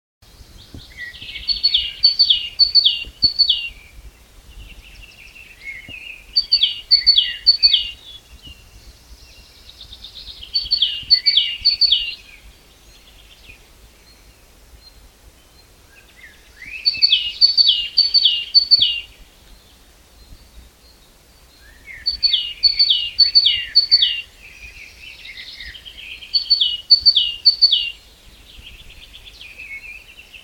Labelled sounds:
Great Tit (Parus major)
- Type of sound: song
- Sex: male
- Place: Borovata gora, Strelcha, Pazardzhik Province, Bulgaria
- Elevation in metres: 480
- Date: 2015-05-05 15:30
- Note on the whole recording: 3 types of calls